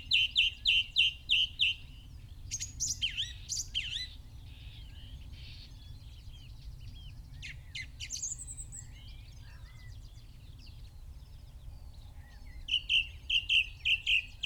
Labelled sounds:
Song Thrush (Turdus philomelos)
- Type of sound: song